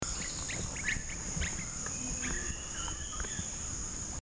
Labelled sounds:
Asian Red-eyed Bulbul (Pycnonotus brunneus)
- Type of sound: call
- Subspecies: brunneus
- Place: Kinabatangan District (near Kinabatangan), Bahagian Sandakan, Sabah, Malaysia
- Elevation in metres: 20
- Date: 2022-05-25 07:00